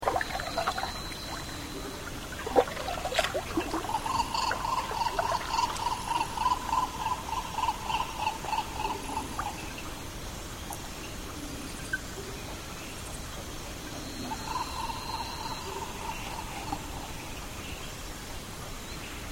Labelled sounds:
Green Ibis (Mesembrinibis cayennensis)
- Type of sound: song
- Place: Sachavacayoc Lodge, Tambopata, Peru
- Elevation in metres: 270
- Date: 2003-10-08 4:50